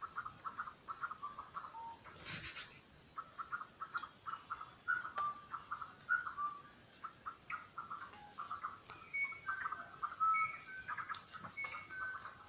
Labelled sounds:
Song Wren (Cyphorhinus phaeocephalus)